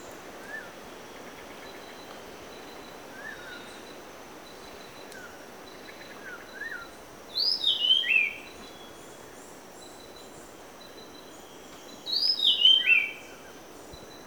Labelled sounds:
White-breasted Wood Wren (Henicorhina leucosticta)
- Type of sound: call, song
- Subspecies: inornata
- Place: Esmeraldas: Tesoro Escondido 230 m, Ecuador
- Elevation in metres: 230
- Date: 2021-11-19 10:16